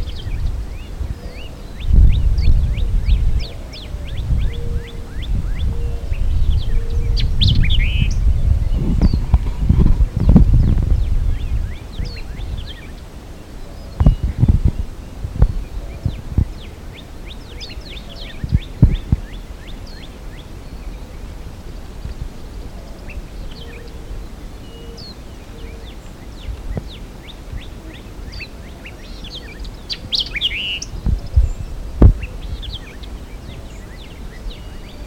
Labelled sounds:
White-eyed Vireo (Vireo griseus)
- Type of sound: song